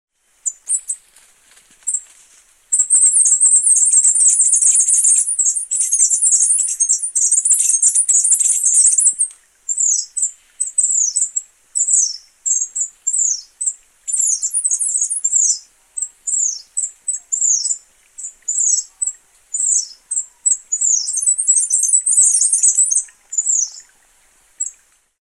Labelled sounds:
Blue-capped Tanager (Sporathraupis cyanocephala)
- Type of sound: song
- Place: La Grita area, Tachira, Venezuela
- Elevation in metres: 2000
- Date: 1996-12-17 16:00
- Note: ID certainty 100%. (Archiv. tape 48 side B track 10 seq. A)